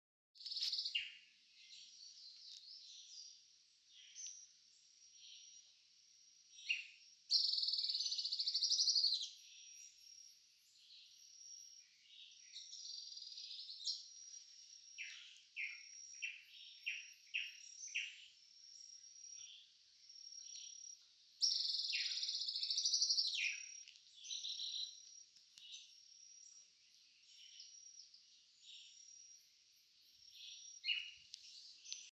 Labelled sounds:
Southern Bristle Tyrant (Pogonotriccus eximius)
- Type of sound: song
- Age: adult
- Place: Parque Estadual da Cantareira, Núcleo Engordador, São Paulo, SP, Brazil
- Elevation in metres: 900
- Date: 2019-12-08 12:20